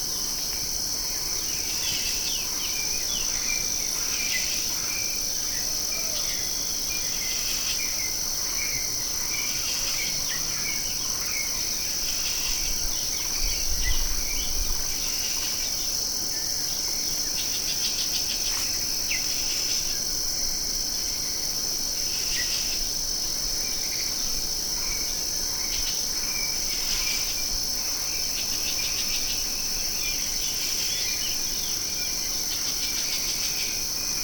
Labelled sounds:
Bougainville Monarch (Monarcha erythrostictus)
- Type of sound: call